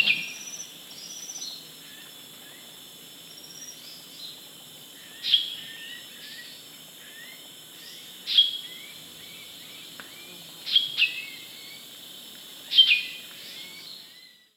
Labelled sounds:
Spotted Fantail (Rhipidura perlata)